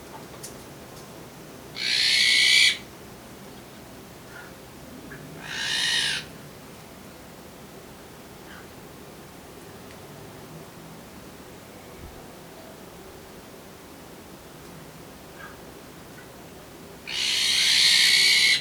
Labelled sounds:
Iberian Magpie (Cyanopica cooki)
- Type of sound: call